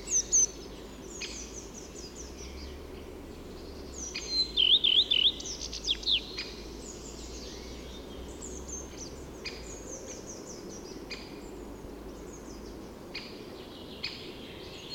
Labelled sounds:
Common Redstart (Phoenicurus phoenicurus)
- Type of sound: song